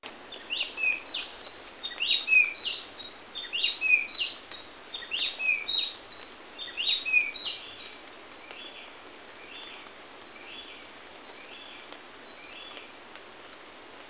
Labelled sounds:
Grey-breasted Wood Wren (Henicorhina leucophrys)
- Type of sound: song
- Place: La Cristalina (Neira, Caldas), Colombia
- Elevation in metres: 2500
- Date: 2024-02-26 14:51